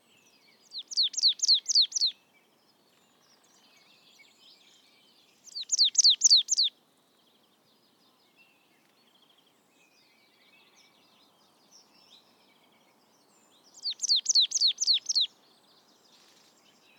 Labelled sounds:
Marsh Tit (Poecile palustris)
- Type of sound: song
- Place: Askö, Västerås, Sweden
- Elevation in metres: 10
- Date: 2015-04-09 06:29
- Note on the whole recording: Song from a bird moving around in a tree top